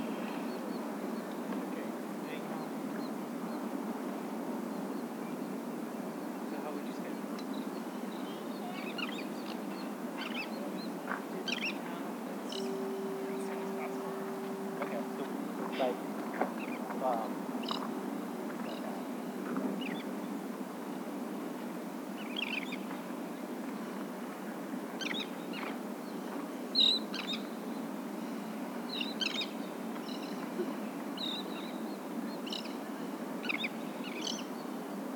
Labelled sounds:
Elegant Tern (Thalasseus elegans)
- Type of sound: call